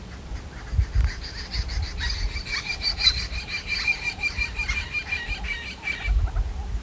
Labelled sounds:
Southern Pied Babbler (Turdoides bicolor)
- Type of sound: call
- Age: adult
- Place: Dr JS Moroka Local Municipality, Nkangala, Mpumalanga, South Africa
- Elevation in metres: 950
- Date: 2020-09-24 10:40